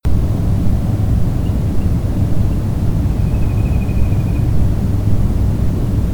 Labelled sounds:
Little Grebe (Tachybaptus ruficollis)
- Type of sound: flight call, nocturnal flight call
- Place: Tarnos, Landes, Nouvelle-Aquitaine, France
- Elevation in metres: 40
- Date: 2018-05-17 03:00